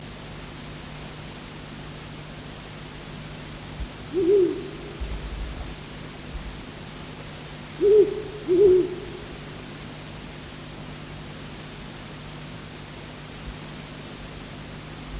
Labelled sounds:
Pere David's Owl (Strix davidi)
- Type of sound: song
- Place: Jiuzhaigou, above Long Lake, China
- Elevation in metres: 3400
- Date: 1999-05-28 20:00